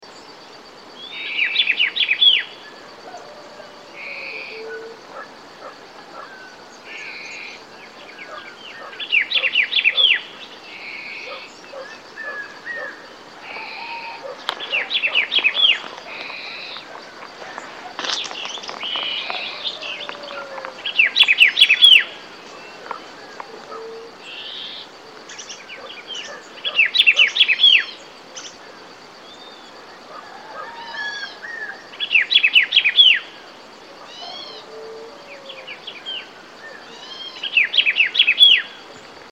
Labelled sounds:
Rufous-browed Peppershrike (Cyclarhis gujanensis)
- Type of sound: song
- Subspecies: virenticeps
- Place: Reserva Yunguilla, Azuay, Ecuador
- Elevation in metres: 2000
- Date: 2010-07-30 8:00